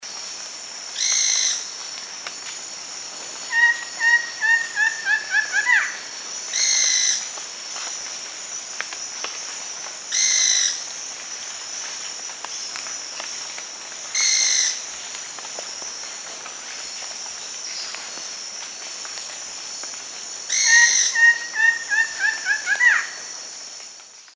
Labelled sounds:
Double-banded Pygmy Tyrant (Lophotriccus vitiosus)
- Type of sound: song
- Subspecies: guianensis
- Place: Presidente Figueiredo, AM. Iracema Falls Hotel, Brazil
- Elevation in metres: 122
- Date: 2001-07-06 08:12